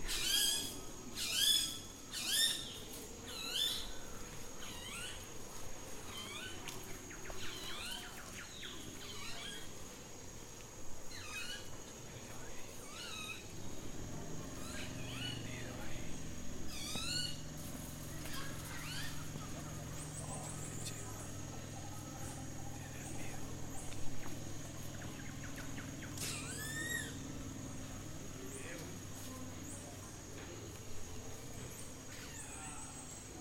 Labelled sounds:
Long-billed Woodcreeper (Nasica longirostris)